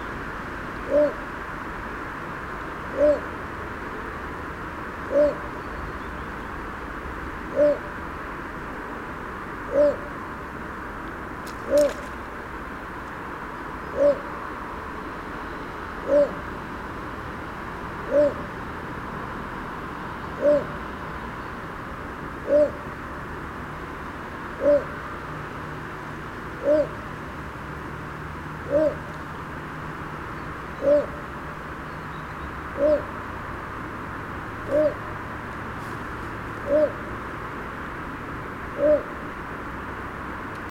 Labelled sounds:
Little Bittern (Ixobrychus minutus)
- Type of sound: song evening